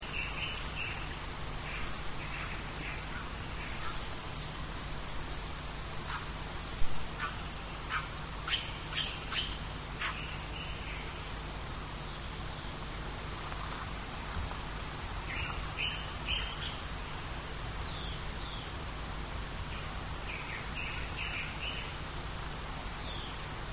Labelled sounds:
Ochre-collared Piculet (Picumnus temminckii)
- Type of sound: song
- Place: Parque do Zizo, Sao Paulo State, Brazil
- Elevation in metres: 630
- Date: 2005-11-24 18:00
- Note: Two individuals in the canopy